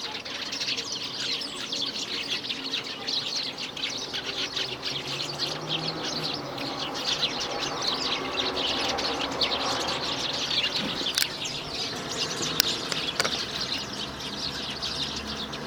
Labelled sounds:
Eurasian Tree Sparrow (Passer montanus)